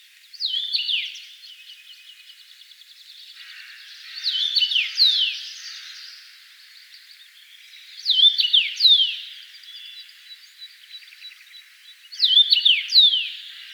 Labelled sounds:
Common Rosefinch (Carpodacus erythrinus)
- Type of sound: song
- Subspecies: grebnitskii
- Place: Baikal Ringing Station, Tankhoy, Irkutsk, Russian Federation
- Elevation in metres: 440
- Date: 2018-06-07 04:58